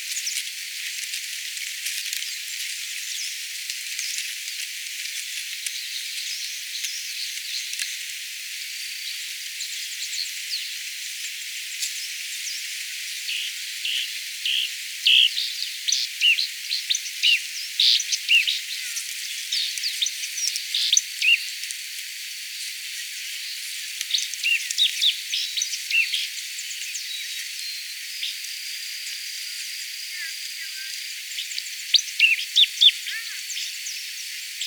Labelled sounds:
Singing Cisticola (Cisticola cantans)
- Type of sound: song